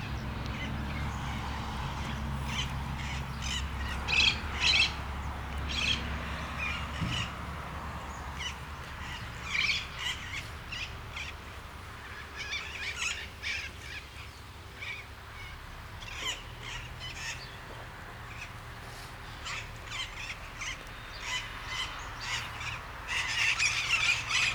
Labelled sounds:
Slender-billed Parakeet (Enicognathus leptorhynchus)